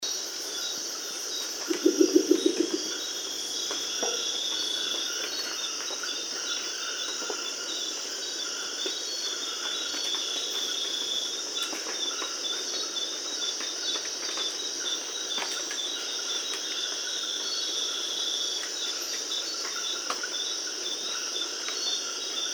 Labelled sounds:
Spectacled Owl (Pulsatrix perspicillata)
- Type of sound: song
- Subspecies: perspicillata
- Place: Cristalino Jungle Lodge, MT, Brazil
- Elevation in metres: 250
- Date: 2003-11-26 03:37
- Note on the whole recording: At lodge. Edge of terra firme forest